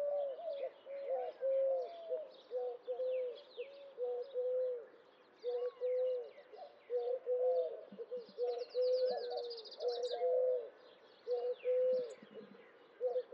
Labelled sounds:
Eurasian Collared Dove (Streptopelia decaocto)